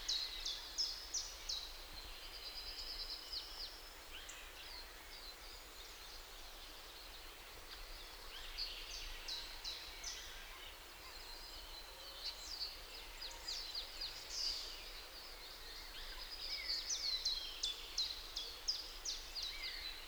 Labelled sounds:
Marsh Tit (Poecile palustris)